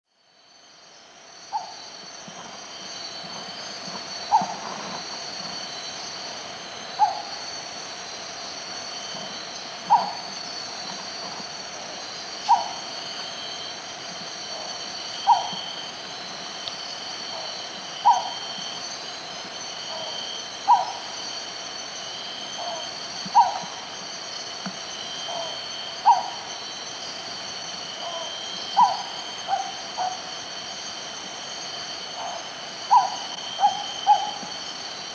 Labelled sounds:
Luzon Hawk-Owl (Ninox philippensis)
- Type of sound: call
- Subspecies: philippensis
- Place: Angat, Luzon, Philippines